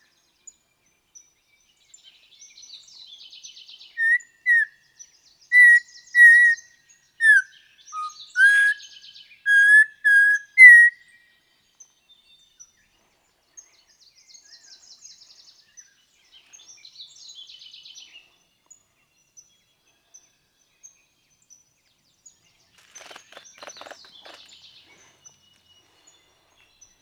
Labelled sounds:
Audubon's Oriole (Icterus graduacauda)
- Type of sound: song